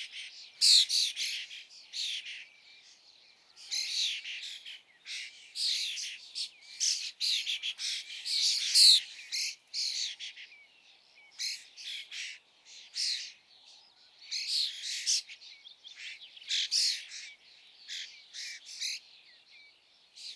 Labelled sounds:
Common Starling (Sturnus vulgaris)
- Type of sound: call